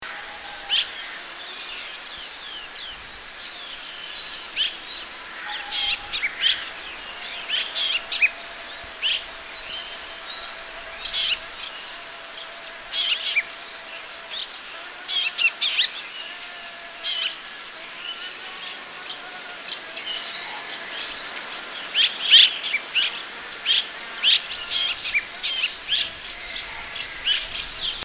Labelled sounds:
Red-rumped Swallow (Cecropis daurica)
- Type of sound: flight call
- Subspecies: emini
- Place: Malawi-Zambia border nr Chelinda, Nyika NP, Chitipa, Northern Region, Zambia
- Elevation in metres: 2100
- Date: 2015-12-01 10:39
- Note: Although the birds were seen, views were poor and there is a small possibility that this was in fact Red-breasted Swallow C. semirufa but the voice does not seem to match that species. The birds were flying around exposed rocks where they were possibly breeding